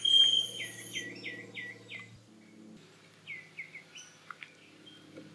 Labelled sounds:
White-winged Becard (Pachyramphus polychopterus)
- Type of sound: song
- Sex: male
- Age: adult
- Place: Sinop, Cascalheiras - Mato Grosso, Brazil
- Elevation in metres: 340
- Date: 2022-09-18 9:52
- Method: in the hand